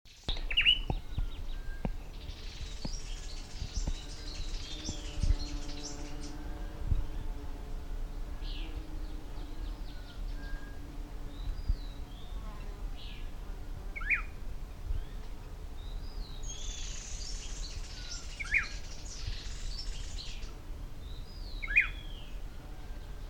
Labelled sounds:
Grey-breasted Wood Wren (Henicorhina leucophrys)
- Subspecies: leucophrys